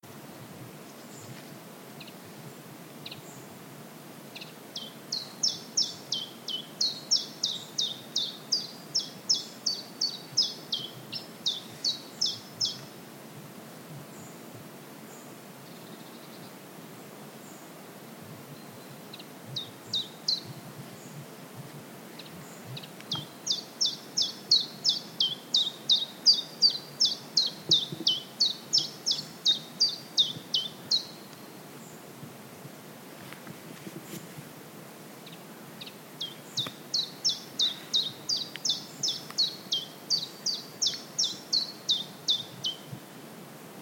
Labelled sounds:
Common Chiffchaff (Phylloscopus collybita)
- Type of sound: song
- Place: Ruotila, Kouvola, Kymenlaakso, Finland
- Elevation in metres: 40
- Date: 2016-07-18 08:42